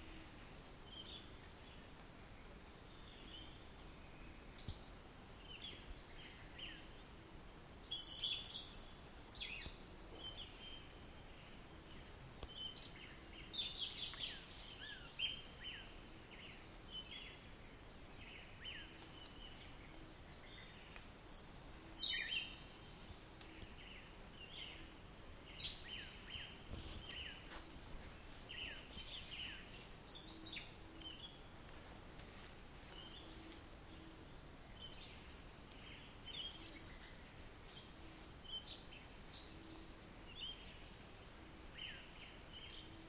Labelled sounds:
Pale-eyed Thrush (Turdus leucops)
- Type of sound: song